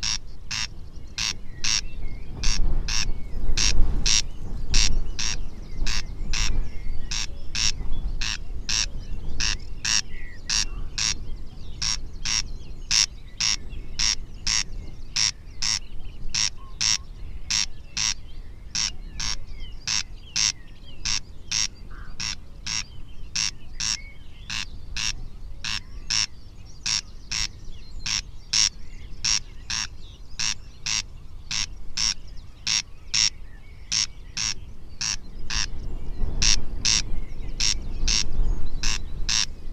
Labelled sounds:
Corn Crake (Crex crex)
- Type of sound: song